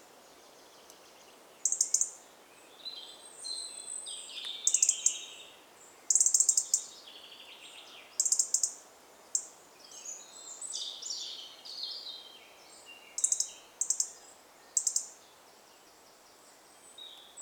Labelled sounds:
European Robin (Erithacus rubecula)